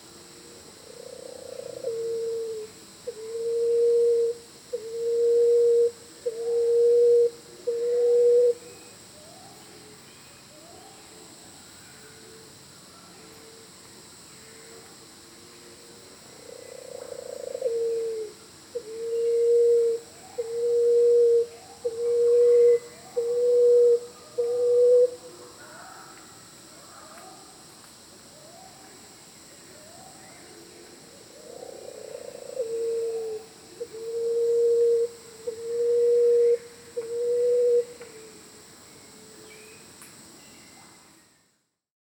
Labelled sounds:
Pacific Emerald Dove (Chalcophaps longirostris)
- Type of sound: song